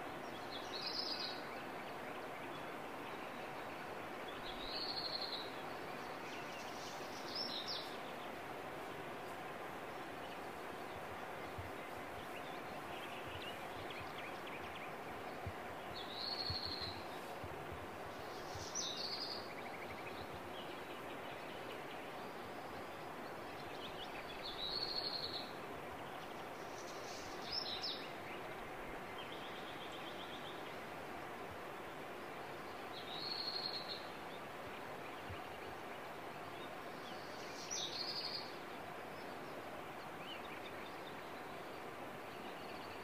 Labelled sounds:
Black Redstart (Phoenicurus ochruros)
- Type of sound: song